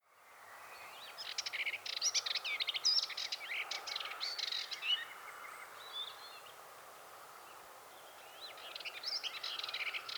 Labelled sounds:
Sardinian Warbler (Curruca melanocephala)
- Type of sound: song
- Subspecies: melanocephala
- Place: Cagnac-les-Mines, Tarn, Occitanie, France
- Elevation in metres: 320
- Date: 2017-03-28 20:15